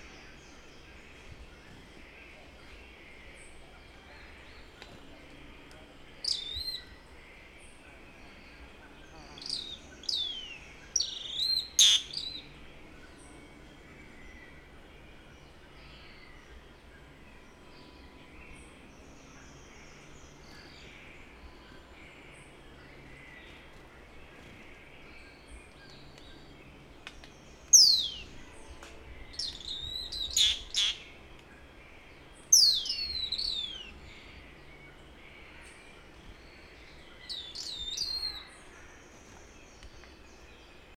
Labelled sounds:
Red-headed Manakin (Ceratopipra rubrocapilla)